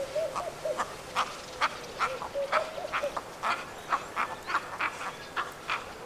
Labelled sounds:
Western Cattle Egret (Bubulcus ibis)
- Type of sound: flight call
- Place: Kataba1 (near Abéné), Bignona, Ziguinchor Region, Senegal
- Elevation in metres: 0
- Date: 2023-12-10 17:00
- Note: 4 birds calling in flight. +12 dB